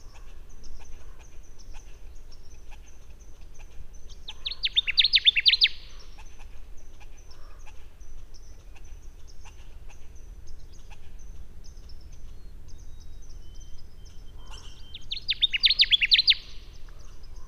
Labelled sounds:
Connecticut Warbler (Oporornis agilis)
- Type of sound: song